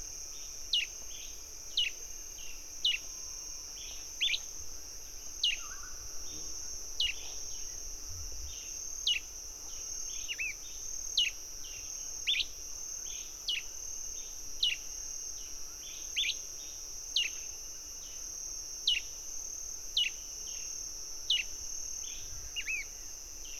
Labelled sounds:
Bran-colored Flycatcher (Myiophobus fasciatus)
- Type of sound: song